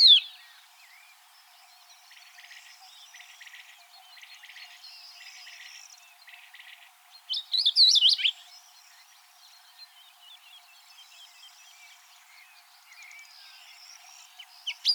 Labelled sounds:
Thekla's Lark (Galerida theklae)